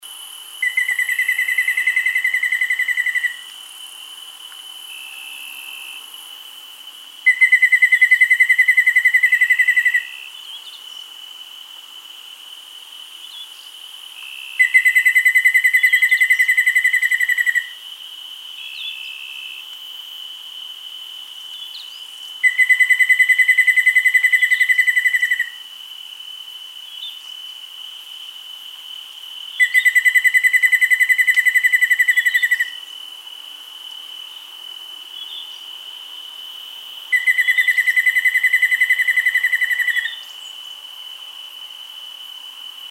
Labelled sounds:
Chestnut Antpitta (Grallaria blakei)
- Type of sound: song
- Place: ACP Abra Patricia-Alto Nieva, San Martín, Peru
- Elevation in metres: 2330
- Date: 2008-05-19 18:08